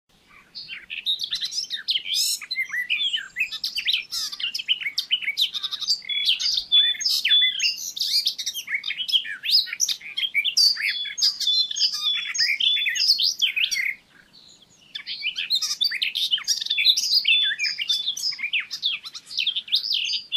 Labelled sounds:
Garden Warbler (Sylvia borin)
- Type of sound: song
- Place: Brandenburg (near Storkow (Mark)), Brandenburg, Germany
- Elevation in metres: 30
- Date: 2017-05-03 06:16